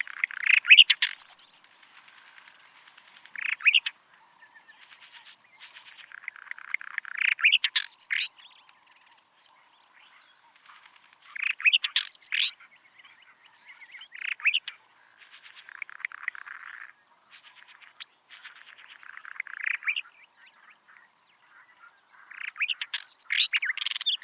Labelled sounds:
Capped Wheatear (Oenanthe pileata)
- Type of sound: song